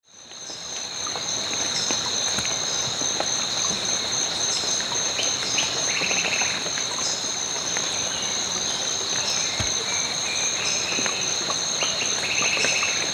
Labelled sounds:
Brown-rumped Foliage-gleaner (Automolus melanopezus)
- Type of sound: song
- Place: Pastaza: Churunalpi, 5 km N Canelos, Ecuador
- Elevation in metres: 600
- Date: 1996-09-11 06:10